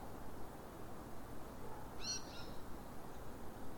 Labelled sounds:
Fieldfare (Turdus pilaris)
- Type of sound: call, flight call, nocturnal flight call
- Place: Filey, North Yorkshire, England, United Kingdom
- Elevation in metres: 40
- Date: 2020-10-31 03:20